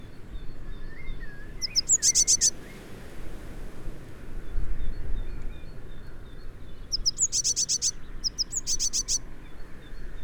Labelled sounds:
Eurasian Blue Tit (Cyanistes caeruleus)
- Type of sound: song
- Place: Ryedale District (near Helperthorpe), North Yorkshire, England, United Kingdom
- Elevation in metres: 80
- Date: 2015-05-06 04:59